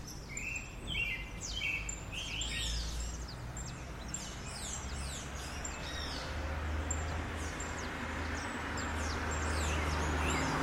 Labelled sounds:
Black-billed Thrush (Turdus ignobilis)
- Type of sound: dawn song